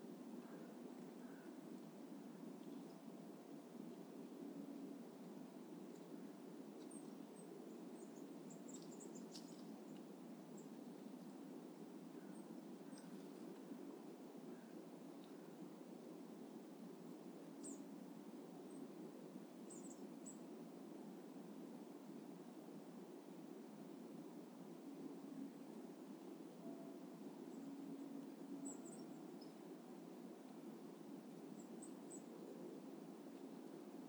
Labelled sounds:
Marsh Tit (Poecile palustris)
- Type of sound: call